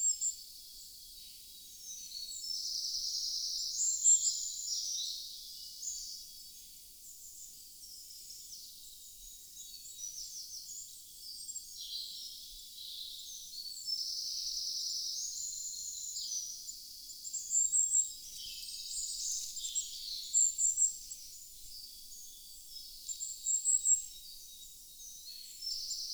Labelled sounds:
Common Firecrest (Regulus ignicapilla)
- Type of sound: call